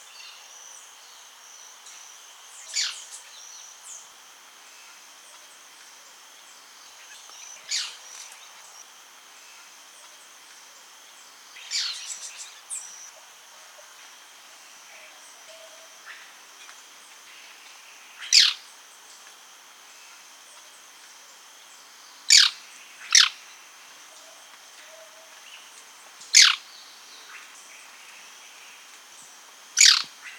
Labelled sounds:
White-bearded Manakin (Manacus manacus)
- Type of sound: call
- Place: Rio São Gonçalo, Parati, Rio de Janeiro, Brazil
- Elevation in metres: 15
- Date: 2022-07-24 15:02